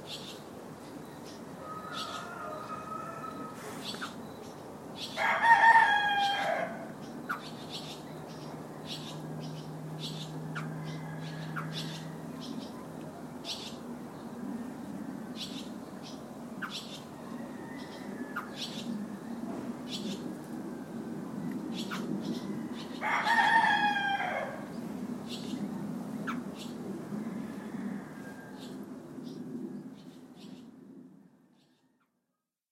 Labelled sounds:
Red Junglefowl (Gallus gallus)
- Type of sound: song